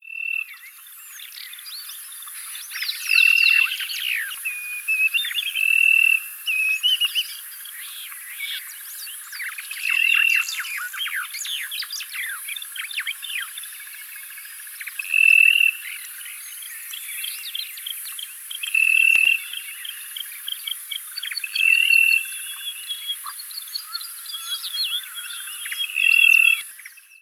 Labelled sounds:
Brubru (Nilaus afer)
- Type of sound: call
- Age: adult
- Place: City of Matlosana, Southern DC, North West, South Africa
- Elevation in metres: 1400
- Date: 2019-11-09 06:30
- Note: Calling endlessly from thorn trees